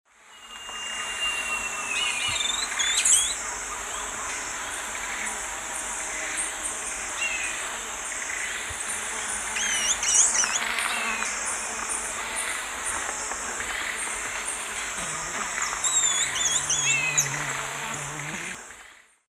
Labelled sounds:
Chestnut-crowned Becard (Pachyramphus castaneus)
- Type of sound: call
- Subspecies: saturatus
- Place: Napo: 'Gareno (Guaponi) Lodge', Ecuador
- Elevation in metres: 480